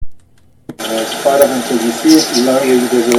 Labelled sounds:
Bornean Spiderhunter (Arachnothera everetti)
- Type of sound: call
- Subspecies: everetti
- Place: Poring Hot Springs, Sabah, Borneo, Malaysia
- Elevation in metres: 550
- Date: 2009-07-02 14:47
- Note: Somebody please improve on this D minus or E cut. I contributed it only for my 1.5 seconds of fame as a new species post this time